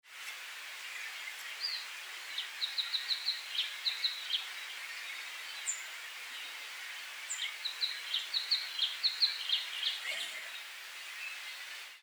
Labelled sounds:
Buff-throated Apalis (Apalis rufogularis)
- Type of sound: call, song
- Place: northern section along road, Kibale Forest, W Uganda, Uganda
- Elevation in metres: 1400
- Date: 2015-03-06 13:00
- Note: See XC286527. Habitat: stream, primary evergreen forest